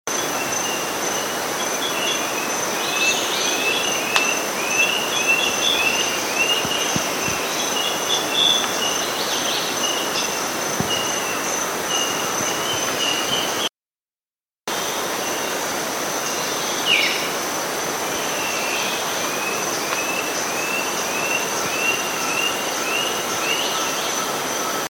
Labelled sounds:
Common Scale-backed Antbird (Willisornis poecilinotus)
- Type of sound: song
- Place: Paucarillo, Rio Orosa, Loreto, Peru
- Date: 1996-08-13